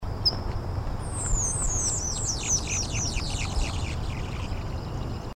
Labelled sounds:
California Towhee (Melozone crissalis)
- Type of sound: call, duet
- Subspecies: crissalis
- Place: Old Mission Dam, San Diego River, San Diego County, United States
- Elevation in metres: 100
- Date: 1995-07-08
- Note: two birds, apparently a pair, doing their 'interaction call duet' (my term)